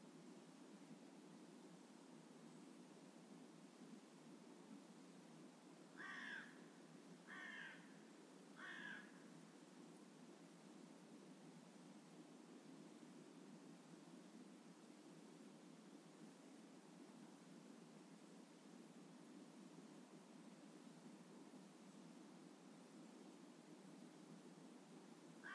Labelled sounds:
Carrion Crow (Corvus corone)